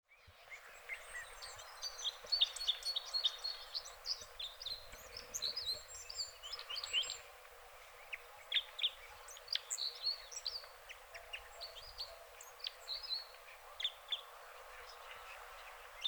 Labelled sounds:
Red Crossbill (Loxia curvirostra)
- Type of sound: song
- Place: Gmina Lipowiec Kościelny, Mława County, Masovian Voivodeship, Poland
- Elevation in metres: 160
- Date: 2014-01-18 10:30